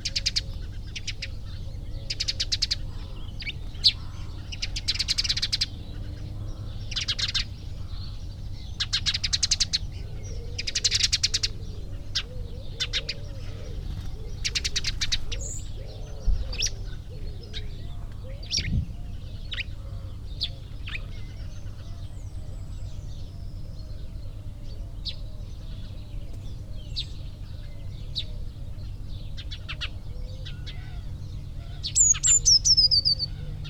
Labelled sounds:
Eurasian Tree Sparrow (Passer montanus)
- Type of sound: call